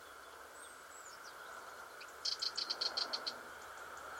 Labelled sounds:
Sardinian Warbler (Curruca melanocephala)
- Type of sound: call
- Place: Hyères, Var, Provence-Alpes-Côte d'Azur, France
- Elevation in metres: 0
- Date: 2017-11-03 10:30